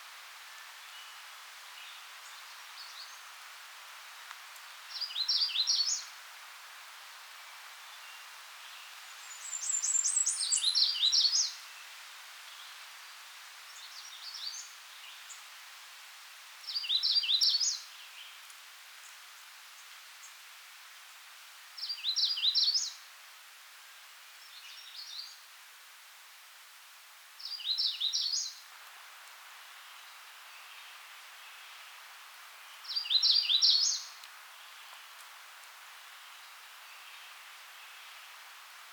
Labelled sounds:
Magnolia Warbler (Setophaga magnolia)
- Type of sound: song